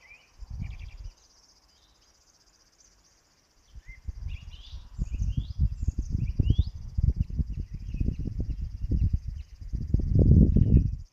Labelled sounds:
Song Thrush (Turdus philomelos)
- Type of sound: song